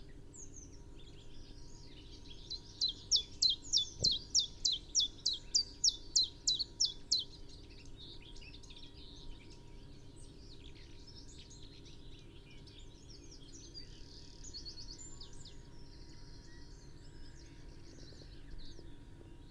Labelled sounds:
Common Chiffchaff (Phylloscopus collybita)
- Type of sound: song
- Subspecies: collybita
- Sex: male
- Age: adult
- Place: Ryedale District (near West Lutton), North Yorkshire, England, United Kingdom
- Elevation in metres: 110
- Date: 2023-05-01 06:41
- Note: Chiffchaff song ... not edited ... background noise ... hitch kick song